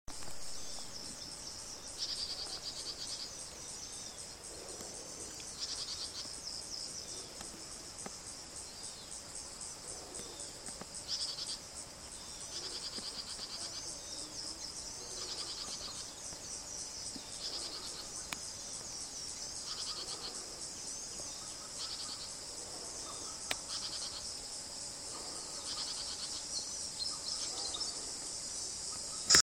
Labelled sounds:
Malagasy Paradise Flycatcher (Terpsiphone mutata)
- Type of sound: call
- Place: Parc Mosa, Mangily, Ifaty, Toliara II, Toliara, Madagascar
- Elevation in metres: 20
- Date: 2013-11-18 07:00